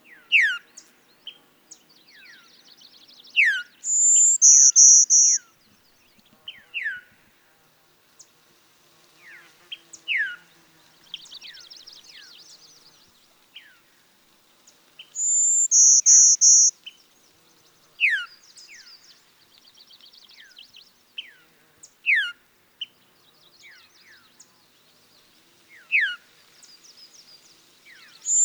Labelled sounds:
Golden-winged Warbler (Vermivora chrysoptera)
- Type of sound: song